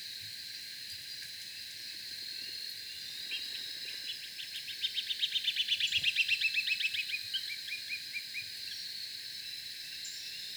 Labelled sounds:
Planalto Woodcreeper (Dendrocolaptes platyrostris)
- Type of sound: song